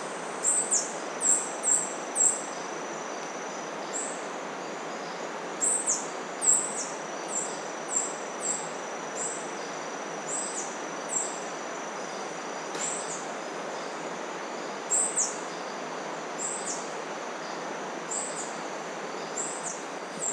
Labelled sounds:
White-chinned Sapphire (Chlorestes cyanus)
- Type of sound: song